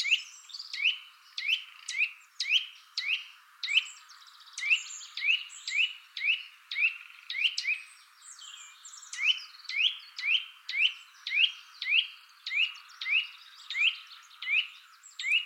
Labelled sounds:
Eurasian Nuthatch (Sitta europaea)
- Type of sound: call